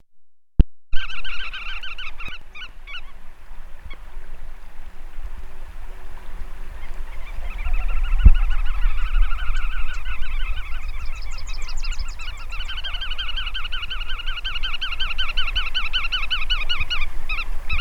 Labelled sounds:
Bar-tailed Godwit (Limosa lapponica)
- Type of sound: Flight Call
- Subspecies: baueri
- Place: Allen Creek, United States
- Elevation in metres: 300
- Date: 2011-06-06 22:40
- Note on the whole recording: Five individuals in flight together